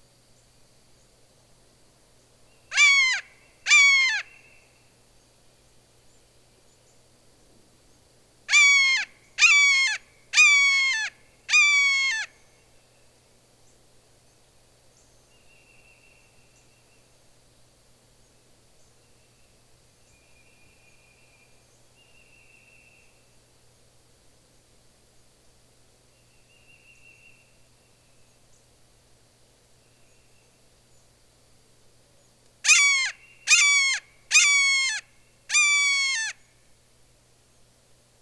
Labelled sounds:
Red-shouldered Hawk (Buteo lineatus)
- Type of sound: call